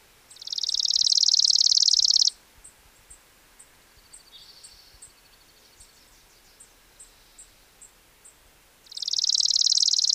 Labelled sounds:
Chipping Sparrow (Spizella passerina)
- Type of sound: song